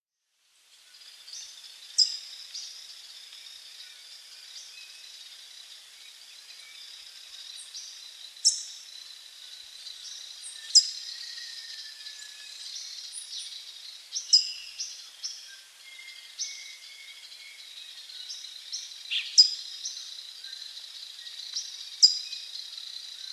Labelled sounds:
Masked Crimson Tanager (Ramphocelus nigrogularis)
- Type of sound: call
- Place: Cocha Camungo, Madre de Dios, Peru
- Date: 2009-07-25 07:00
- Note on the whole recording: ID certainty 100%. (Archiv. tape 544 side A track 63 seq. A)